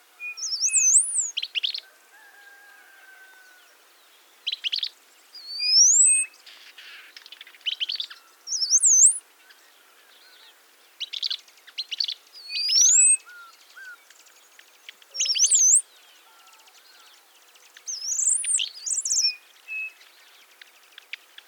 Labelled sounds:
Grey-winged Inca Finch (Incaspiza ortizi)
- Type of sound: song